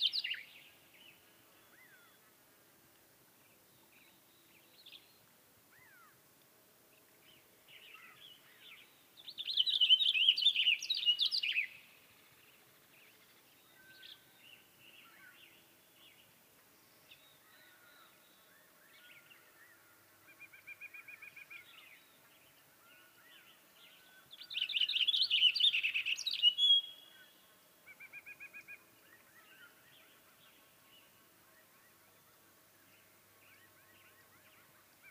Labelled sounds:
Cassin's Finch (Haemorhous cassinii)
- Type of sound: song